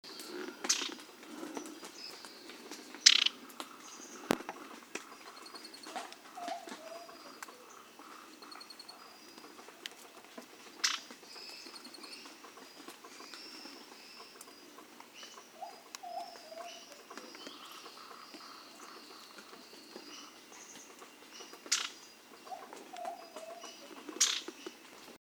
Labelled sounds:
Bahia Spinetail (Synallaxis cinerea)
- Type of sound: call
- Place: Boa Nova, BA - wet forest, Brazil
- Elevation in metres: 700
- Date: 2002-07-23 07:08